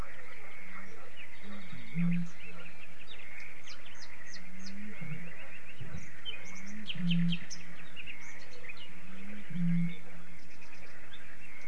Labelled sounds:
Eurasian Bittern (Botaurus stellaris)
- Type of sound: song
- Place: Arles, Bouches-du-Rhône, Provence-Alpes-Côte d'Azur, France
- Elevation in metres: 0
- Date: 2020-05-09 03:00